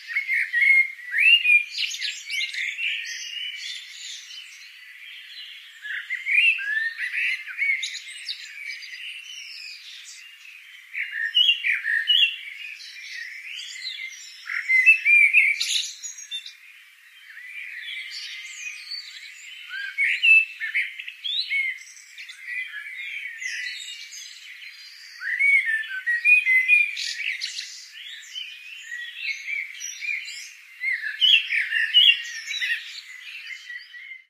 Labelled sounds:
Common Blackbird (Turdus merula)
- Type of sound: song